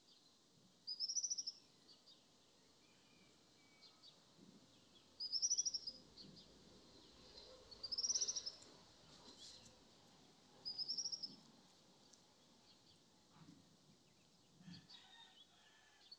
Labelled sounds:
Tropical Kingbird (Tyrannus melancholicus)
- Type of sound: song